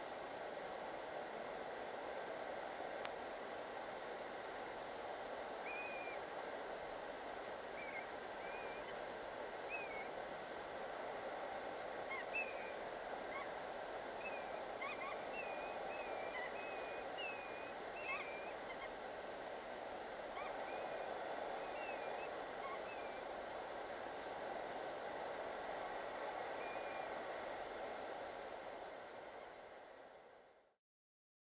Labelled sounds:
Grey Plover (Pluvialis squatarola)
- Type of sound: nocturnal flight call